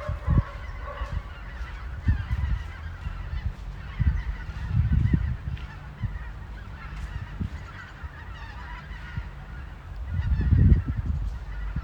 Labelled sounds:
Greater White-fronted Goose (Anser albifrons)
- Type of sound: flight call